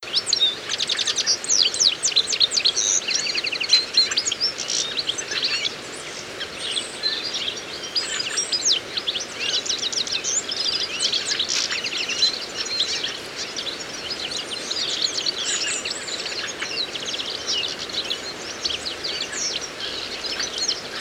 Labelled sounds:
European Goldfinch (Carduelis carduelis)
- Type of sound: song
- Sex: male
- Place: Chapelle-des-Bois, Doubs, Bourgogne-Franche-Comté, France
- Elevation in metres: 1200
- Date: 2021-04-02 15:30